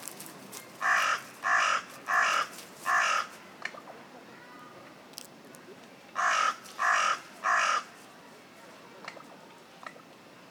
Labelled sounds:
Carrion Crow (Corvus corone)
- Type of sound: alarm call
- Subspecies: corone
- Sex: female
- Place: Botanical school, Jardin des Plantes, Paris, Île-de-France, France
- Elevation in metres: 40
- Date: 2019-08-01 16:00
- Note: Shun (adult female) defending her territory by cawing and clucking from the ground at intruders flying overhead. Background noise: foraging noises Distance: <4m Equipment: Tascam DR-100mkIII + Sennheiser ME66/K6 + Rycote Super Softie Edits: -6dB high-pass filter at 400Hz